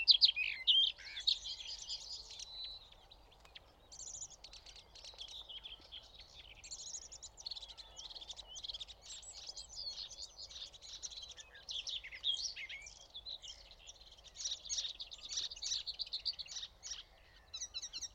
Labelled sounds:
Barred Warbler (Curruca nisoria)
- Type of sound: song